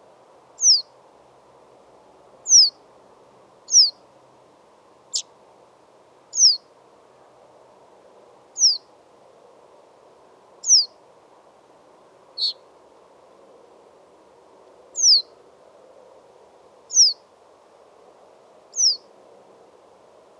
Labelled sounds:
Common Reed Bunting (Emberiza schoeniclus)
- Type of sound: call